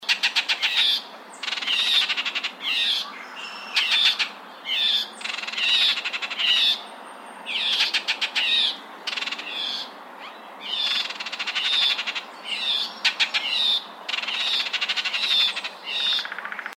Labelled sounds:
Baltimore Oriole (Icterus galbula)
- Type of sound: call
- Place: Mount Holly, NJ, United States
- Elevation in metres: 10
- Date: 2008-05-30
- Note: male chatter